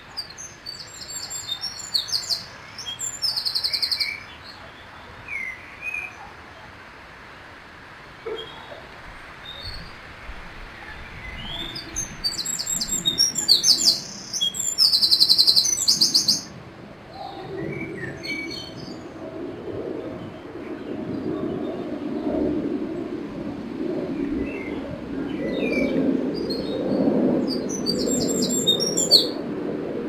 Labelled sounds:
Eurasian Wren (Troglodytes troglodytes)
- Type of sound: song